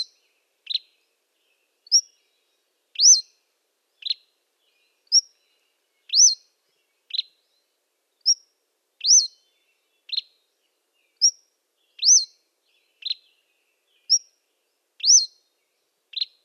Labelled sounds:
Cordilleran Flycatcher (Empidonax occidentalis)
- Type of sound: dawn song